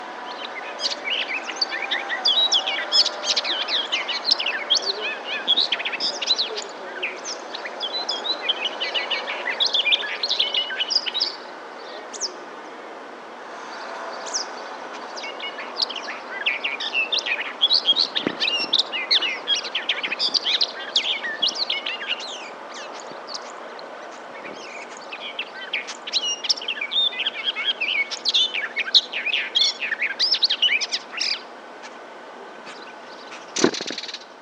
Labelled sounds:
Barred Warbler (Curruca nisoria)
- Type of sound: song
- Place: Batumi, Adjara, Georgia
- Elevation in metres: 10
- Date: 2018-05-19 06:30